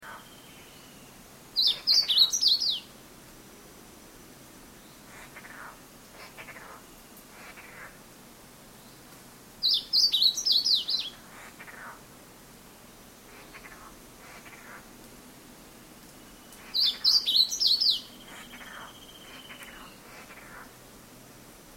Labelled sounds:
Blackish-blue Seedeater (Amaurospiza moesta)
- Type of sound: song
- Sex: male
- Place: Campo Mourão, estado do Paraná., Brazil
- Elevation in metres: 500
- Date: 2017-08-26 15:30